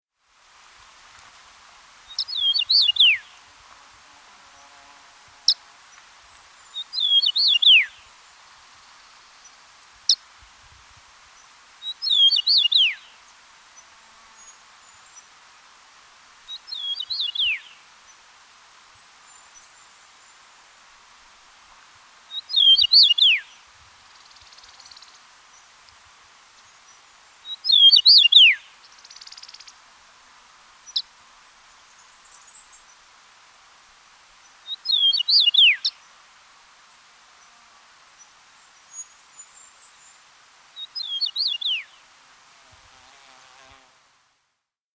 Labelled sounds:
Eastern Meadowlark (Sturnella magna)